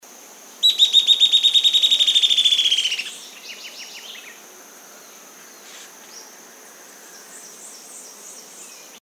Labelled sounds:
Inambari Woodcreeper (Lepidocolaptes fatimalimae)
- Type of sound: song
- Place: Villa Rica area, Pasco, Peru
- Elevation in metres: 1420
- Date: 2008-05-05 12:41
- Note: Very high record. In a shade coffee plantation. Response to playback